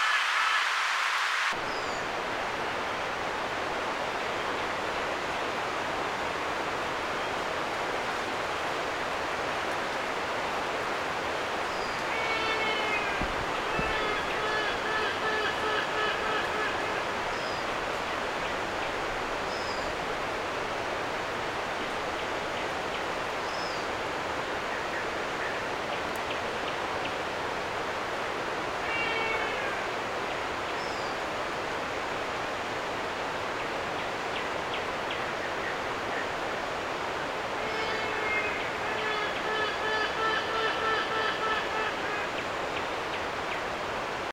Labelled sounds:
Silvery-cheeked Hornbill (Bycanistes brevis)
- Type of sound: song
- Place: Ruo Gorge, Mt Mulanje, Southern Region, Malawi
- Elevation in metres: 1100
- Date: 2015-12-10 14:17